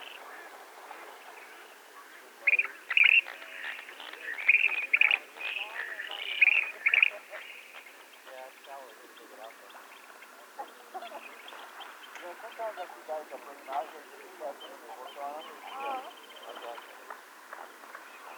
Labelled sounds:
Western Grebe (Aechmophorus occidentalis)
- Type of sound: song